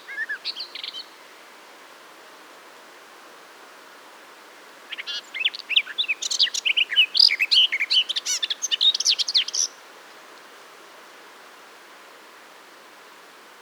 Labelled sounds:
Garden Warbler (Sylvia borin)
- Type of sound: song